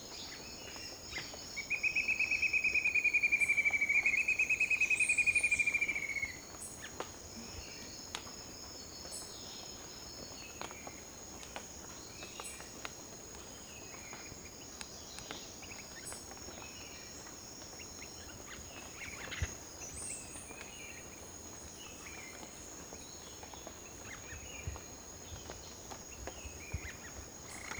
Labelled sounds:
Spot-crowned Antvireo (Dysithamnus puncticeps)